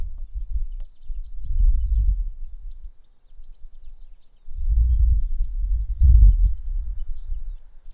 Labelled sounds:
Citril Finch (Carduelis citrinella)
- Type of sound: song
- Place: col du vent / Saint Privat, France
- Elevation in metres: 709
- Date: 2023-02-11 12:00